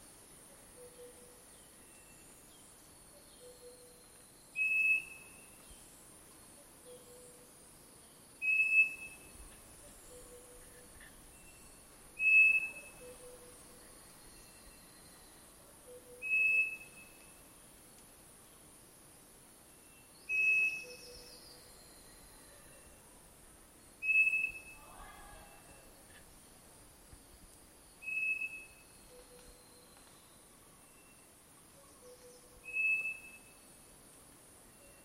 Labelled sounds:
Sumatran Wren-Babbler (Napothera albostriata)
- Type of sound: song
- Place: Mount Kerinci, West Sumatra, Sumatra, Indonesia
- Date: 2014-06-18
- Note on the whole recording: Same bird as XC195583. Recording made after playback of its own song. At the edge of dry riverbed next to Air Minum